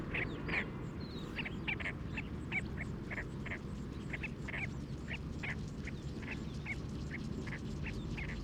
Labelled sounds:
Chestnut-bellied Sandgrouse (Pterocles exustus)
- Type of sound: flight call
- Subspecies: erlangeri
- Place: Wamm Farms, Dibba Al Fujairah, Fujairah, United Arab Emirates
- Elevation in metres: 20
- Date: 2022-10-27 10:30